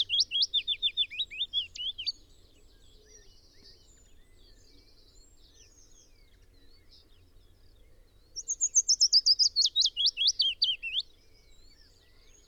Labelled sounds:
Willow Warbler (Phylloscopus trochilus)
- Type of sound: song